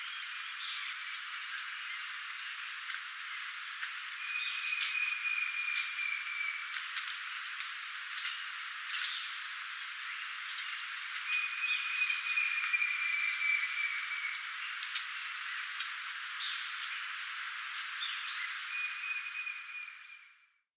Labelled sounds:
Black-tailed Myiobius (Myiobius atricaudus)
- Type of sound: call
- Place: Hotel Donati, Itatiaia NP, Rio de Janeiro state, Brazil
- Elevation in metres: 1100
- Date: 2016-08-30 08:30